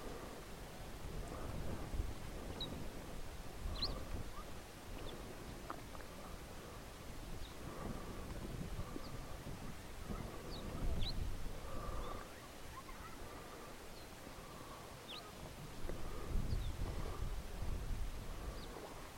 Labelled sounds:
Somali Starling (Onychognathus blythii)
- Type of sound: call